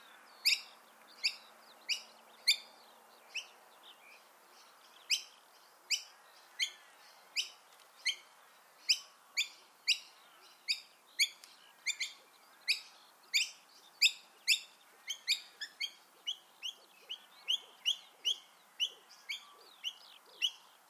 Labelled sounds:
Noisy Miner (Manorina melanocephala)
- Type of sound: call
- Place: Wombeyan, New South Wales, Australia
- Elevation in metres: 700
- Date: 2016-11-29 07:40
- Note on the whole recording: 3 individuals together all calling. High pass filter ran and amplified